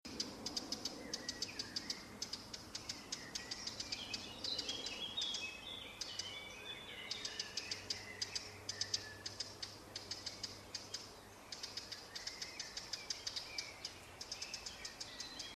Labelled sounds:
Eurasian Blackcap (Sylvia atricapilla)
- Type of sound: call
- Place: Königstuhl Heidelberg, Germany
- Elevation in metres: 350
- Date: 2018-05-12 19:30